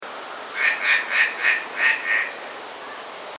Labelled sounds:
Palawan Crow (Corvus pusillus)
- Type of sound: call
- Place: Puerto Princesa, Palawan, MIMAROPA, Philippines
- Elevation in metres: 30
- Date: 2010-04-22